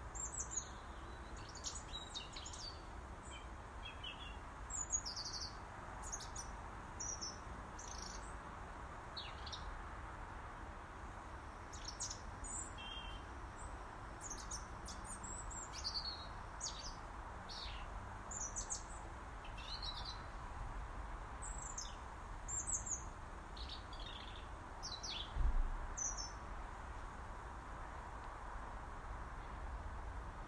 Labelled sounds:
European Robin (Erithacus rubecula)